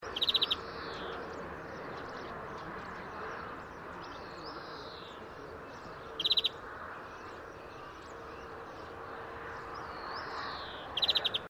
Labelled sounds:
European Greenfinch (Chloris chloris)
- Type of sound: call
- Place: Albatàrrec, Lleida, Catalonia, Spain
- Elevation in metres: 150
- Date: 2014-07-06 13:09
- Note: Perched on a tree. In background more greenfinch